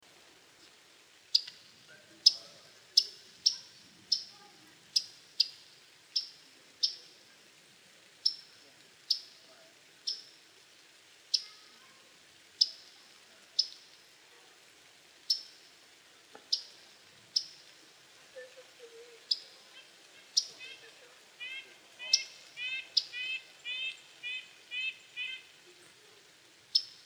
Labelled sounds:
Myrtle Warbler (Setophaga coronata)
- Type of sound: call, hikers
- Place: Miller State Park (near Peterborough), Hillsborough County, New Hampshire, United States
- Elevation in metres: 460
- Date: 2020-06-28 09:00